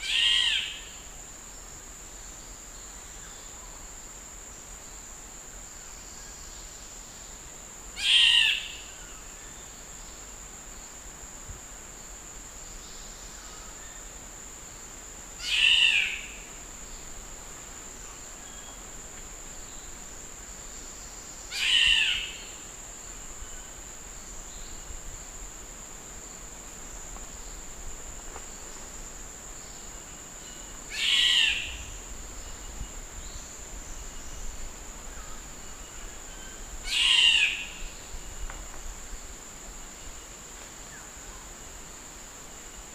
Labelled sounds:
Sao Tome Oriole (Oriolus crassirostris)
- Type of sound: call